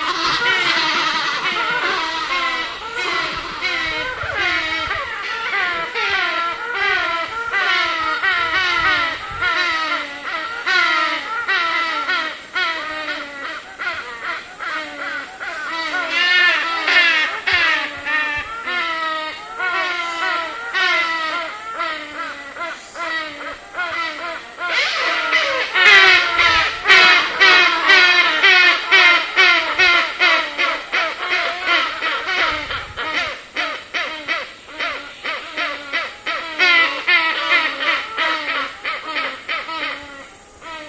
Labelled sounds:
Silvery-cheeked Hornbill (Bycanistes brevis)
- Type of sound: call